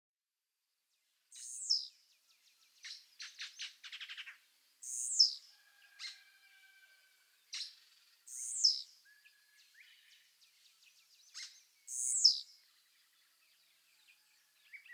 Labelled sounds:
Blue-black Grassquit (Volatinia jacarina)
- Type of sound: song
- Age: adult
- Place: La Rinconada, Ocozocoautla de Espinosa, Chiapas, Mexico
- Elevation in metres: 900
- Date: 2013-08-08 14:05